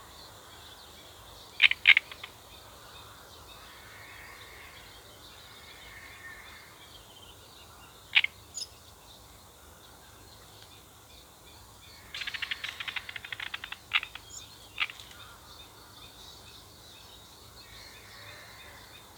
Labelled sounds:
Great Reed Warbler (Acrocephalus arundinaceus)
- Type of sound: song
- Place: Gemeinde Frauenkirchen (near Frauenkirchen), Neusiedl am See, Burgenland, Austria
- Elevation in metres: 120
- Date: 2021-06-24 06:00